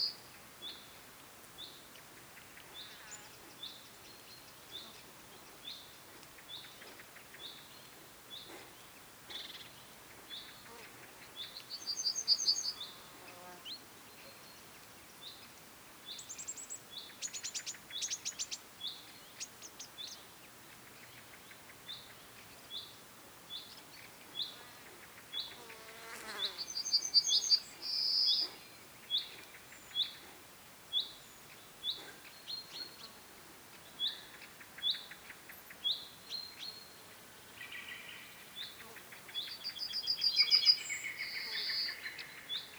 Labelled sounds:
Yellowhammer (Emberiza citrinella)
- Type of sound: song